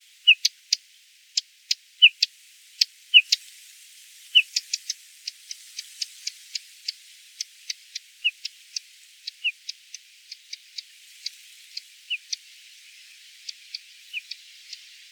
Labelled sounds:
Whinchat (Saxicola rubetra)
- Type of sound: call, flight call
- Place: Gmina Białowieża (near Białowieża), hajnowski, podlaskie, Poland
- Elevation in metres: 170
- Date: 2016-07-20 05:00